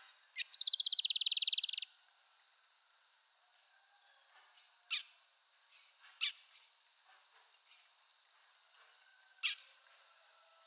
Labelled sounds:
White-throated Towhee (Melozone albicollis)